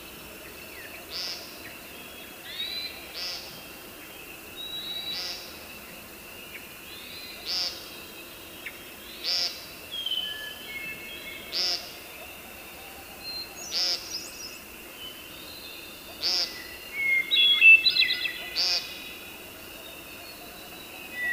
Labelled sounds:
American Woodcock (Scolopax minor)